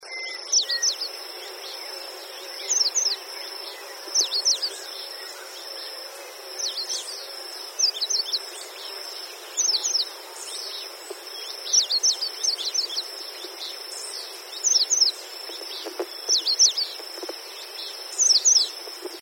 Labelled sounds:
Coal-crested Finch (Charitospiza eucosma)
- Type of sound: song
- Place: Alto Paraíso de Goiás, GO, Brazil
- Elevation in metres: 1260
- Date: 2010-02-02 08:01